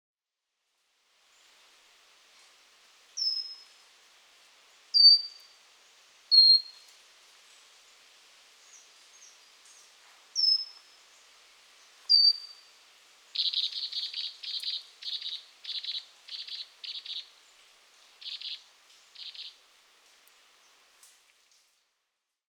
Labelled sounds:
Pygmy Cupwing (Pnoepyga pusilla)
- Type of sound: call, song
- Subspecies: pusilla
- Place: Ang Ka Summit Trail, Doi Inthanon National Park, Thailand
- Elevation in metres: 2600
- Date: 2016-02-21 17:00